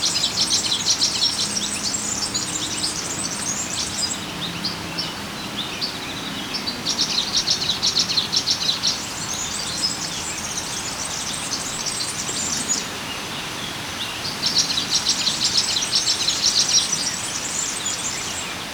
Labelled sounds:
Common Waxbill (Estrilda astrild)
- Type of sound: call, song
- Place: Santiago (near Tavira), Tavira, Faro, Portugal
- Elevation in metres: 10
- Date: 2019-07-05 10:51